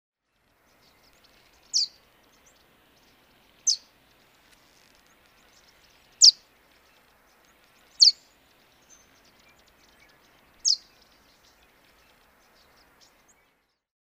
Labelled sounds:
Verdin (Auriparus flaviceps)
- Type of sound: call
- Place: Finney Lake, Calipatria, Imperial County, California, United States
- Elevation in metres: -50
- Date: 2018-02-01 07:53